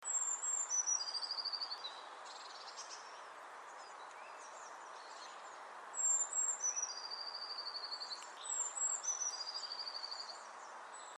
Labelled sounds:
Eurasian Blue Tit (Cyanistes caeruleus)
- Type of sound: song
- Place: Heiligenberg (Heidelberg), Karlsruhe, Baden-Württemberg, Germany
- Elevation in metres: 440
- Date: 2019-02-18 07:08